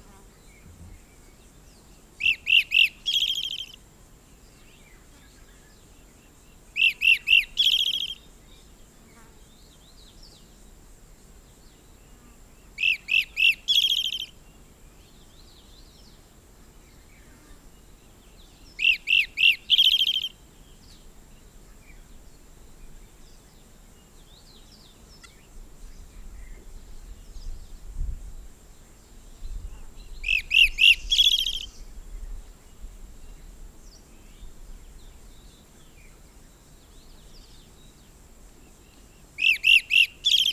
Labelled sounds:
Kurrichane Thrush (Turdus libonyana)
- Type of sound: song